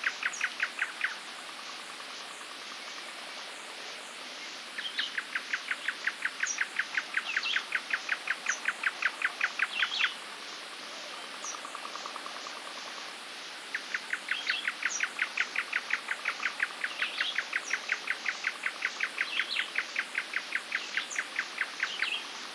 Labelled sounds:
Serra Antwren (Formicivora serrana)